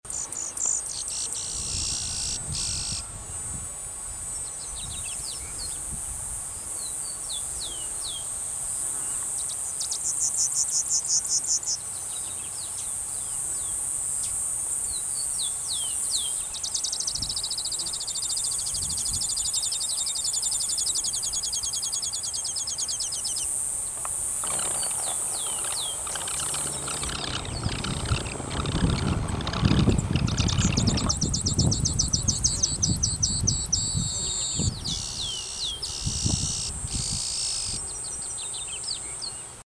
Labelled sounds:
Grassland Yellow Finch (Sicalis luteola)
- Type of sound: song
- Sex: male
- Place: Lavras, Minas Gerais, Brazil
- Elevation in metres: 800
- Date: 2011-12-21 14:52